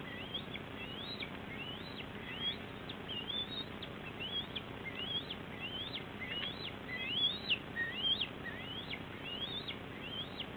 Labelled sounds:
Crested Honey Buzzard (Pernis ptilorhynchus)
- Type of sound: begging call